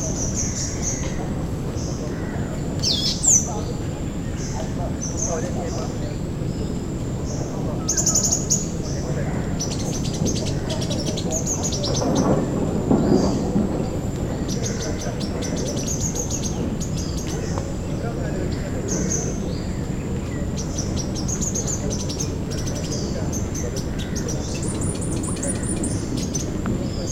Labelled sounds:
Copper-throated Sunbird (Leptocoma calcostetha)
- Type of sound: song